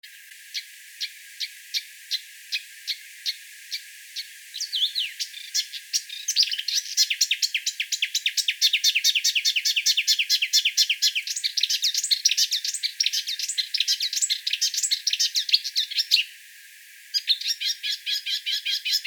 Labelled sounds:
Marsh Warbler (Acrocephalus palustris)
- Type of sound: imitation, song
- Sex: male
- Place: Cheboksary, gorod Cheboksary, Республика Чувашская - Чувашия, Russian Federation
- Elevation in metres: 190
- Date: 2014-06-02 14:00
- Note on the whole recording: imitation of African birds species...maybe someone knows what kinds?